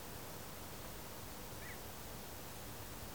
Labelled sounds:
Little Bittern (Ixobrychus minutus)
- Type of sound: nocturnal flight call
- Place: Lasseubetat, Pyrénées-Atlantiques, Nouvelle-Aquitaine, France
- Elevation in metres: 300
- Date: 2021-08-17 03:32